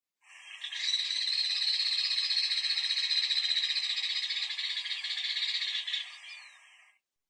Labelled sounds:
Bogota Rail (Rallus semiplumbeus)
- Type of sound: song
- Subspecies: semiplumbeus
- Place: Humedal Laguna del Neuta, Soacha, Cundinamarca, Colombia
- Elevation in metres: 2600
- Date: 2003-05-24